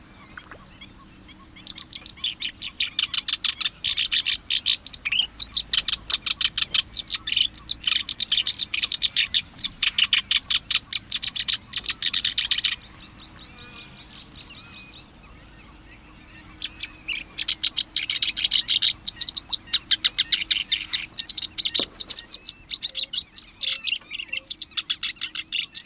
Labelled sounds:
Black-browed Reed Warbler (Acrocephalus bistrigiceps)
- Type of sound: song
- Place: Lat Krabang, Thailand
- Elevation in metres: 0
- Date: 2021-04-26 08:00